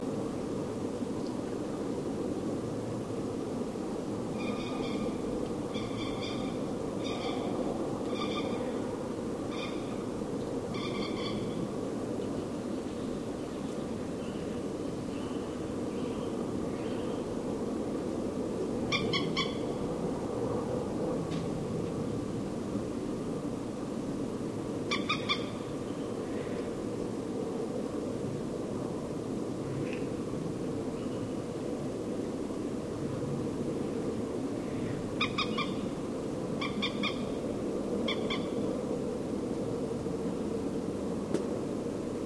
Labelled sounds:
Common Moorhen (Gallinula chloropus)
- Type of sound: call, nocturnal flight call
- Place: Driel, Overbetuwe, Gelderland, Netherlands
- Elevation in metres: 10
- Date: 2017-09-16 03:00